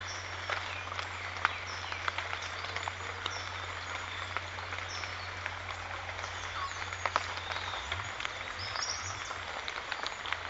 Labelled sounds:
Merida Sunangel (Heliangelus spencei)
- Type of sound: call
- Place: Bolívar, Barinas, Venezuela
- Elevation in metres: 800
- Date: 2011-03-01 09:30